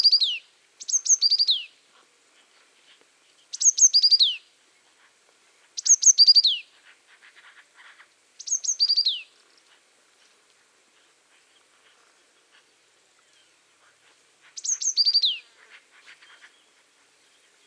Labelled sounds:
Azure Tit (Cyanistes cyanus)
- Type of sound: song
- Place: Ivolginsky District, Buryatiya Republits, Russian Federation
- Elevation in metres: 500
- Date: 2019-06-24 06:00